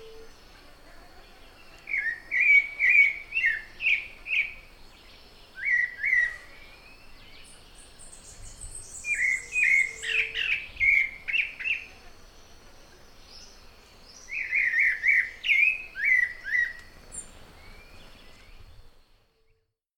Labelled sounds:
Pale-breasted Thrush (Turdus leucomelas)
- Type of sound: song